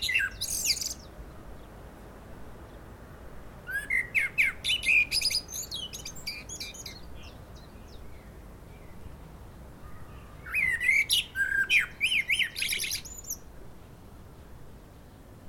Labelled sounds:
Common Blackbird (Turdus merula)
- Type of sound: song